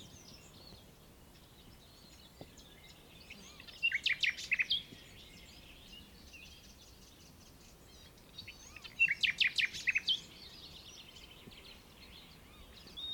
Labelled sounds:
Common Nightingale (Luscinia megarhynchos)
- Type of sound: song